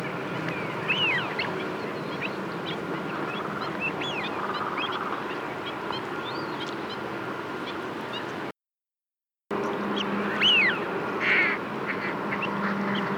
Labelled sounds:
Eurasian Wigeon (Mareca penelope)
- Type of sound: call
- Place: Budai Township, Taiwan
- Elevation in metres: 0
- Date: 2020-11-04 11:30